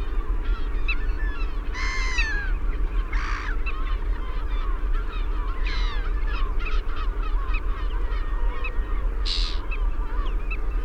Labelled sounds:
Black-headed Gull (Chroicocephalus ridibundus)
- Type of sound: call